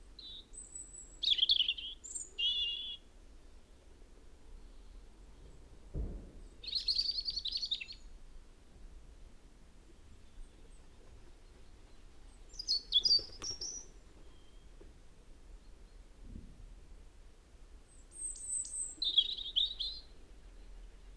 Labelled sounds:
European Robin (Erithacus rubecula)
- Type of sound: song